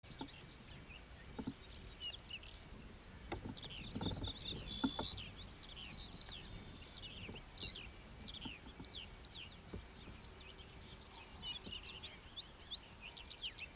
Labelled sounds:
Ortolan Bunting (Emberiza hortulana)
- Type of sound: song
- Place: Sursky District, Ulyanovskaya oblast', Russian Federation
- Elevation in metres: 110
- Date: 2019-05-22 06:00